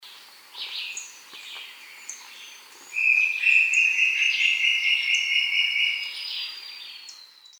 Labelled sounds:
Brown Tinamou (Crypturellus obsoletus)
- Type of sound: song
- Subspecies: obsoletus
- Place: Sao Francisco de Paula, Brazil
- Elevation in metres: 960
- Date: 2002-11-27 07:14
- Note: Road to José Velho. Montane forest